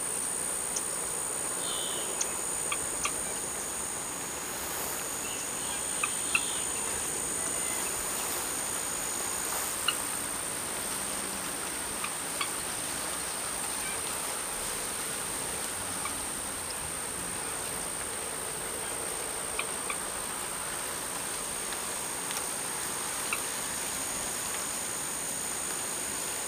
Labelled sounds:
Sora (Porzana carolina)
- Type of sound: call